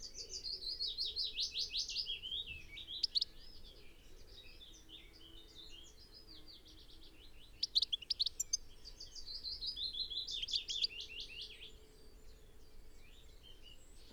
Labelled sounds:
European Goldfinch (Carduelis carduelis)
- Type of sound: song